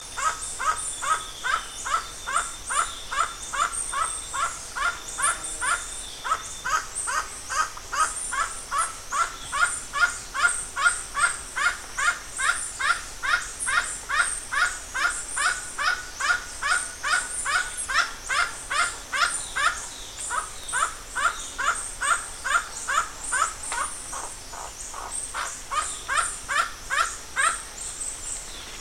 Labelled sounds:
Groove-billed Toucanet (Aulacorhynchus sulcatus)
- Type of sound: song
- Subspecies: calorhynchus
- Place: Finca Monteverde at Olinda II, Merida, Venezuela
- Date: 2000-07-27 11:00
- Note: ID certainty 100%. (Archiv. tape 113 side A track 46 seq. A)